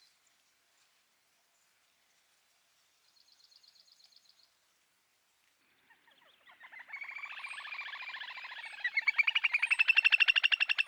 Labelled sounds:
Little Grebe (Tachybaptus ruficollis)
- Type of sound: song